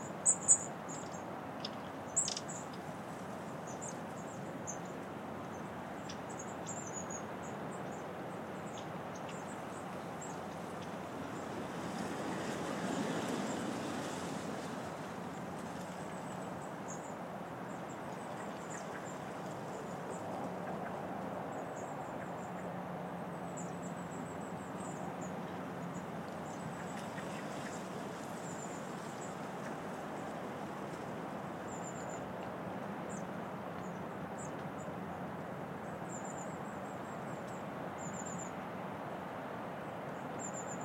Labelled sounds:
Long-tailed Tit (Aegithalos caudatus)
- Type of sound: call